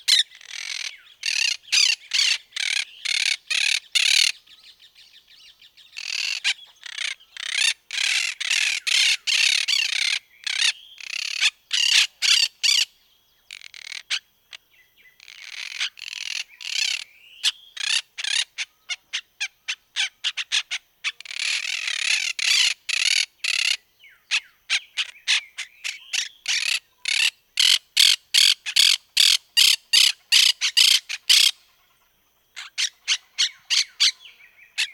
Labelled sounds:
Monk Parakeet (Myiopsitta monachus)
- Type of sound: call